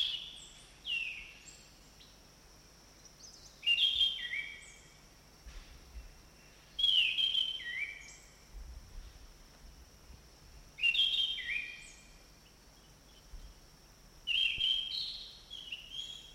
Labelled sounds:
Orange-sided Thrush (Geokichla peronii)
- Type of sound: song